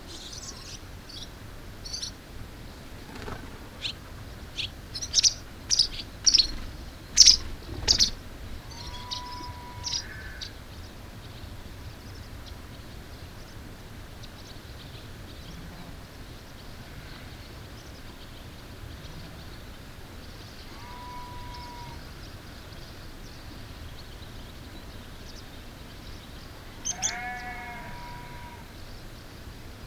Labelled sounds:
Sand Martin (Riparia riparia)